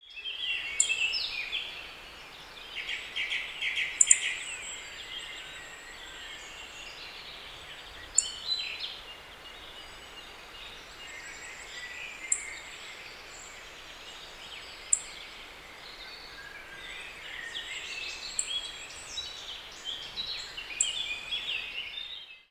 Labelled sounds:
Song Thrush (Turdus philomelos)
- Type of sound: call
- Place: Arrondissement de Limoux (near Nébias), Aude, Occitanie, France
- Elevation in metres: 950
- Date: 2021-05-15 07:15
- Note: r4r + em272 stereo clippy xlr